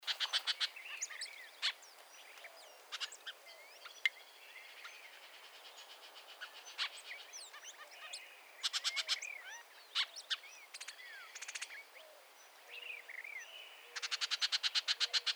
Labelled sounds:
Bullock's Oriole (Icterus bullockii)
- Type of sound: call, dawn song
- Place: Portal, Arizona, United States
- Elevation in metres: 1400
- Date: 2013-05-27 04:55
- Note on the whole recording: two birds, both giving mostly rattles, but also some song phrases; the switch from No 1 to No 2 was at about 0:50